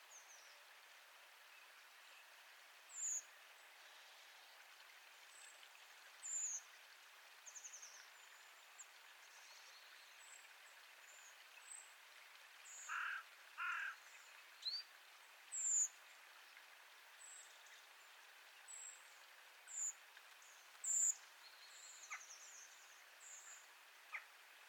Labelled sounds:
Redwing (Turdus iliacus)